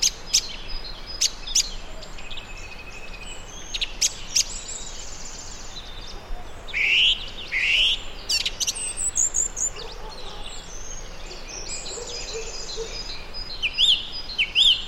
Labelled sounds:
Song Thrush (Turdus philomelos)
- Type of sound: song